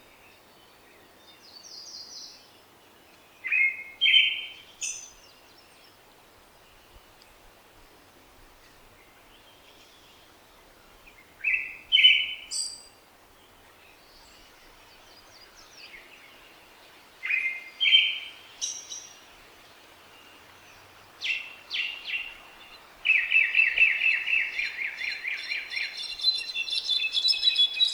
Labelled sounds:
Black Thrush (Turdus infuscatus)
- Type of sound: song